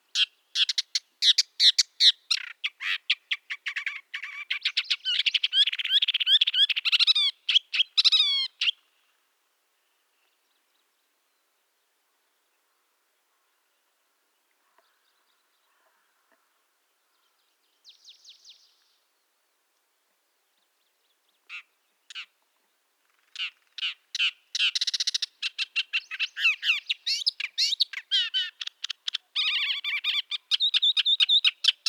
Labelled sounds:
Thick-billed Warbler (Arundinax aedon)
- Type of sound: song